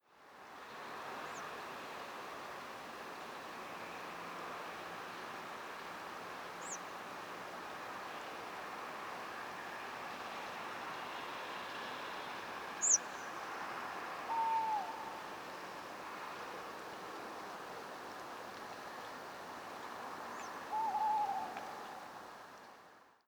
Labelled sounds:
Hawfinch (Coccothraustes coccothraustes)
- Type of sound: nocturnal flight call
- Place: Tarnos, Landes, Nouvelle-Aquitaine, France
- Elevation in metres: 40
- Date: 2021-11-05 02:04